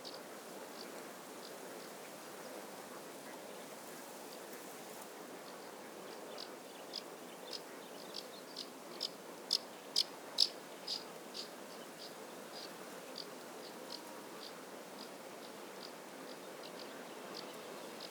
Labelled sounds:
Rock Martin (Ptyonoprogne fuligula)
- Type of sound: flight call